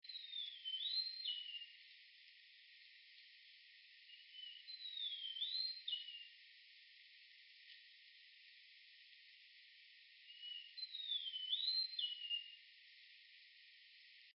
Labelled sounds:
Foothill Schiffornis (Schiffornis aenea)
- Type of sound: song
- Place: Reserva Natural La Isla Escondida, Colombia
- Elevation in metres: 850
- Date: 2017-06-18 12:00
- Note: Bosque tropical húmedo en subcanopy, previo a lluvia